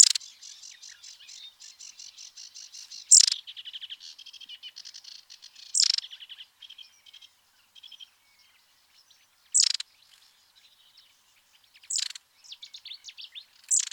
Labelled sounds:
Long-tailed Tit (Aegithalos caudatus)
- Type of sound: song